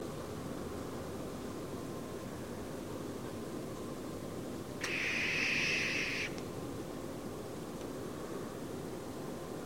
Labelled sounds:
Western Barn Owl (Tyto alba)
- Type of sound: call
- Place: Driel, Overbetuwe, Gelderland, Netherlands
- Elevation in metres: 10
- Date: 2019-08-22 00:15